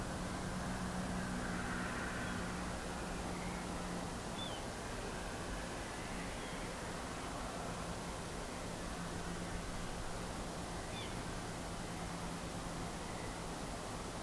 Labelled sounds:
Little Ringed Plover (Charadrius dubius)
- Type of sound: call, flight call, nocturnal flight call
- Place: Rochefort, Charente-Maritime, Nouvelle-Aquitaine, France
- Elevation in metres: 10
- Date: 2024-02-15 00:30